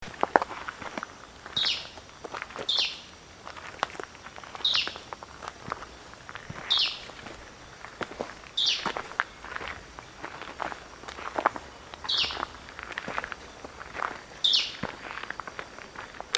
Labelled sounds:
Beautiful Jay (Cyanolyca pulchra)
- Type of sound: song
- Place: El Carmen de Atrato, Chocó, Colombia
- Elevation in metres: 1800
- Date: 2015-12-23 08:00